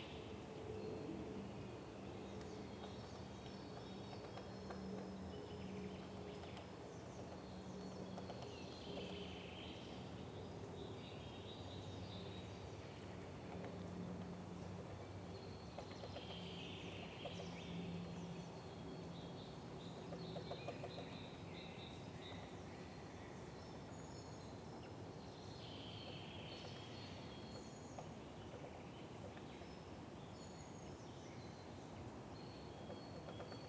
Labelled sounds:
Lesser Spotted Woodpecker (Dryobates minor)
- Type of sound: song